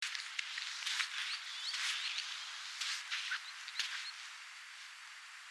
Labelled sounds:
Spotted Sandpiper (Actitis macularius)
- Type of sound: flight call
- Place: San Bernardo Del Viento, Córdoba, Colombia
- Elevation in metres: 1
- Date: 2016-05-07 10:00